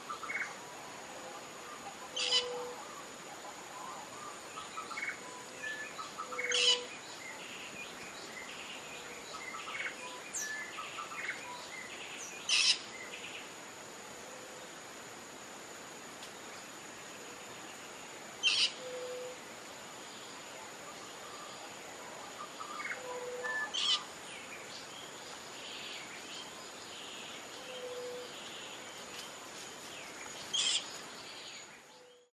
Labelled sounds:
Bronze-winged Parrot (Pionus chalcopterus)